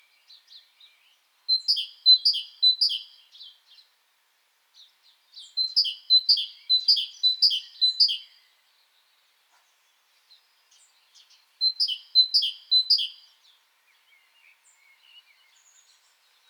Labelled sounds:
Great Tit (Parus major)
- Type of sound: song
- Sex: male
- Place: Poitiers, Vienne, Nouvelle-Aquitaine, France
- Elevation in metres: 100
- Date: 2020-03-18 10:30
- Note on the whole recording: Urban area. Same bird as XC602148